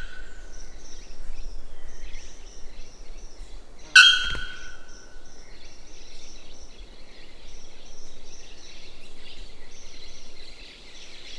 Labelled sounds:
Bare-throated Bellbird (Procnias nudicollis)
- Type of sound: song